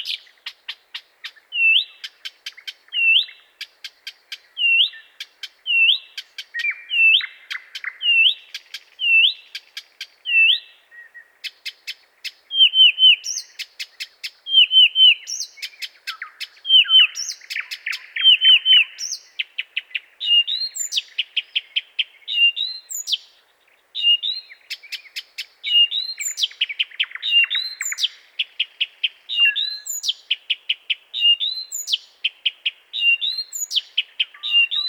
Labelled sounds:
Blyth's Reed Warbler (Acrocephalus dumetorum)
- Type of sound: song